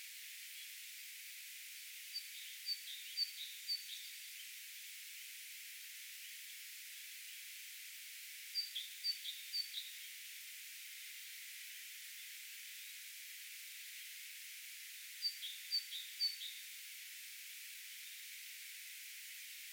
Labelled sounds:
Great Tit (Parus major)